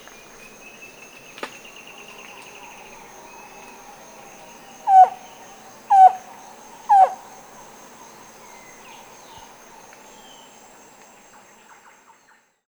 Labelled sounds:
Amazonian Antpitta (Hylopezus berlepschi)
- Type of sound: canto